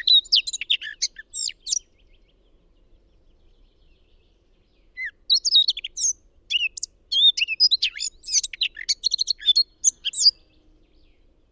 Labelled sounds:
Eurasian Blackcap (Sylvia atricapilla)
- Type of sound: song